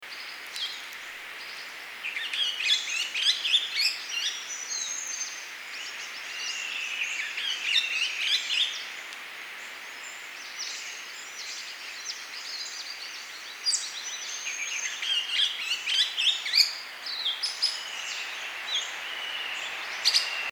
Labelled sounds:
Swift Parrot (Lathamus discolor)
- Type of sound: call
- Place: South Bruny, Kingborough Council, Tasmania, Australia
- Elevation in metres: 0
- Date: 2015-11-01 11:12